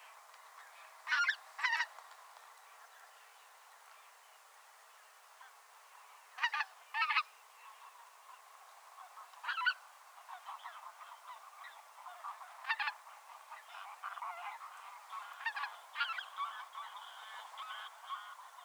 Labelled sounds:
Greater White-fronted Goose (Anser albifrons)
- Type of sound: flight call
- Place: Arrondissement Diksmuide (near Diksmuide), West Flanders, Flanders, Belgium
- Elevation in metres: 0
- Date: 2024-03-04 13:25